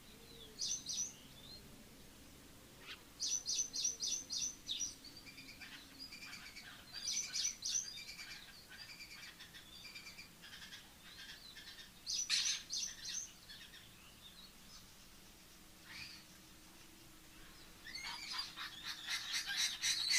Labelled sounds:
Lesser Kestrel (Falco naumanni)